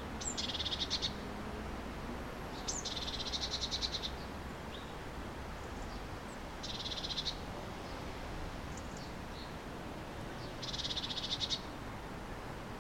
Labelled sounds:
Eurasian Blue Tit (Cyanistes caeruleus)
- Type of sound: call